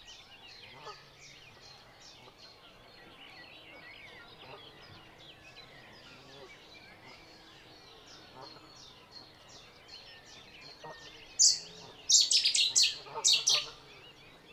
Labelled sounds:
Cetti's Warbler (Cettia cetti)
- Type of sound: song